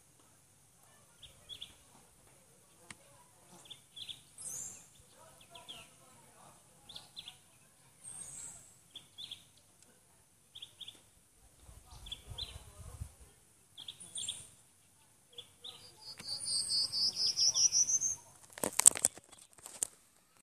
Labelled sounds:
Black-whiskered Vireo (Vireo altiloquus)
- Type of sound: call